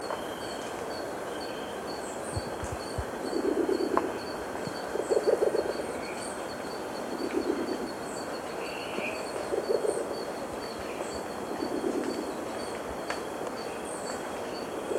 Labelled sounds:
Tawny-browed Owl (Pulsatrix koeniswaldiana)
- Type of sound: song
- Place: Ubatuba - Folha Seca road, Sao Paulo, Brazil
- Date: 2004-07-22 18:30
- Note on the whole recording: ID certainty 100%. (Archiv. tape 321 side B track 3 seq. A)